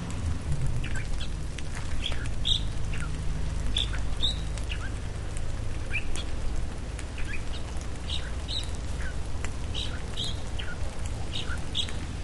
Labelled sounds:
San Cristobal Mockingbird (Mimus melanotis)
- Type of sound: song